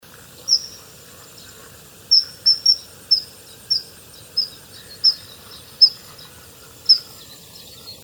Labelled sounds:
Common Kingfisher (Alcedo atthis)
- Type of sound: call
- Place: Nagoa-verna, South Goa, Goa, India
- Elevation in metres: 10
- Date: 2014-09-07 09:30